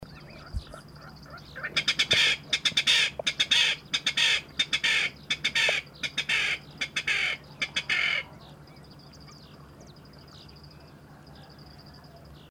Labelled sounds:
Mangrove Rail (Rallus longirostris)
- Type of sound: call
- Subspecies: cypereti
- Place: Aguas Verdes Aquaculture ponds, Tumbes, Peru
- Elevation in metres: 2
- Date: 2009-06-01 11:25
- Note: Response to playback from unseen bird (same as in XC95728) in waterlogged mangroves along tidal channel. Playback was from Moore SW Ecuador CD